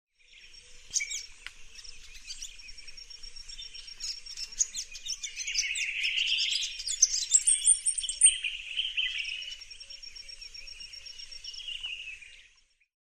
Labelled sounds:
Copper Sunbird (Cinnyris cupreus)